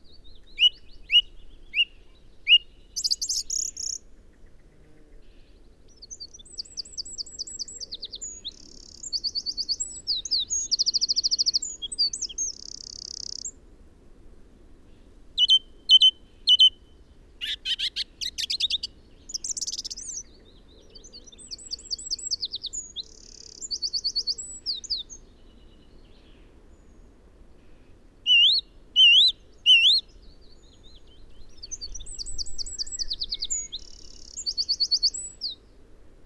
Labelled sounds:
Song Thrush (Turdus philomelos)
- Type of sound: song